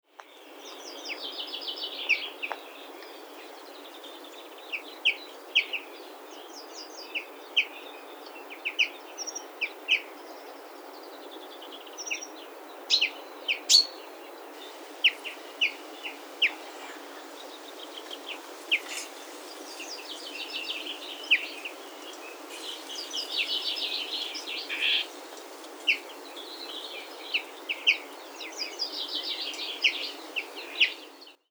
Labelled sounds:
Common Chaffinch (Fringilla coelebs)
- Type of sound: call
- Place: Grenen Sandormsporet, Skagen, Frederikshavn Municipality, North Denmark Region, Denmark
- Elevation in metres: 0
- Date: 2016-06-11 07:00
- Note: 'Hjyp' and 'Fink' calls from a small group of sitting Chaffinches on late migration, both males and females. Røde NTG3 on ZoomH6